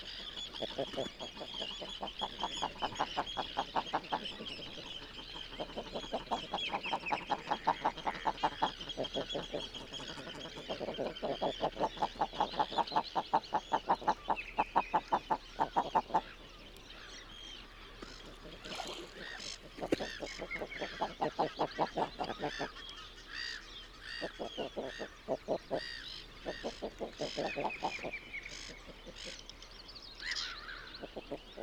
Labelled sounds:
Common Eider (Somateria mollissima)
- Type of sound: call